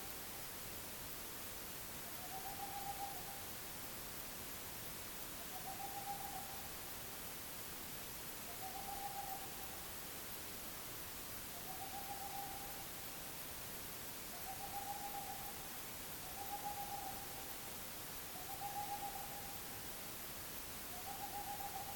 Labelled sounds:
Boreal Owl (Aegolius funereus)